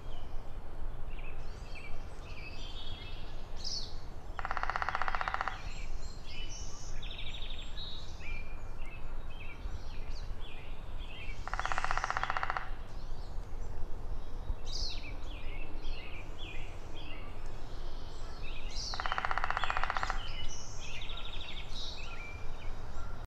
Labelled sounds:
Downy Woodpecker (Dryobates pubescens)
- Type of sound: drumming